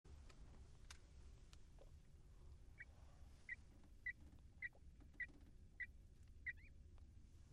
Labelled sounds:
Junin Grebe (Podiceps taczanowskii)
- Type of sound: call
- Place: Lago Chinchaycocha, dpto. Junin, Peru
- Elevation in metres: 4100
- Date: 2016-08-05 08:00